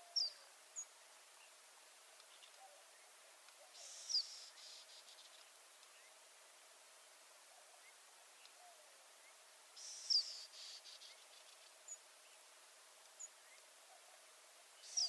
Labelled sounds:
Black-tailed Gnatcatcher (Polioptila melanura)
- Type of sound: call